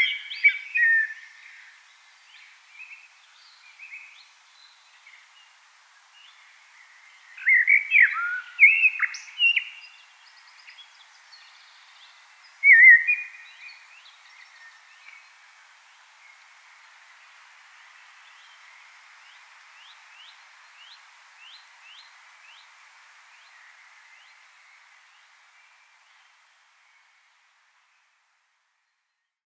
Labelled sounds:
Common Blackbird (Turdus merula)
- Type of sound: song